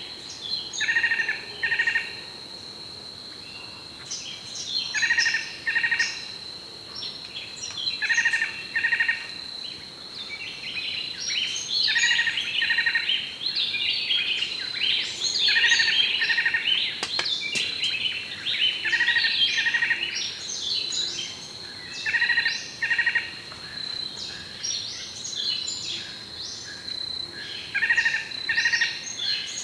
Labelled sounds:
Santa Marta Foliage-gleaner (Clibanornis rufipectus)
- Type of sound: song